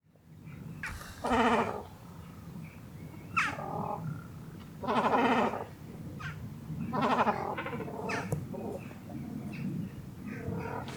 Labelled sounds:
Great Cormorant (Phalacrocorax carbo)
- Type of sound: alarm call, call, flight call
- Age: adult
- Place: Capodimonte, Province of Viterbo, Lazio, Italy
- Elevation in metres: 320
- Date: 2023-04-09 10:30
- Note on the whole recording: Colony